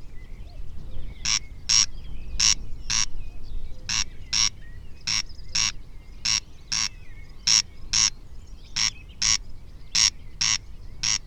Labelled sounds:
Corn Crake (Crex crex)
- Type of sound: song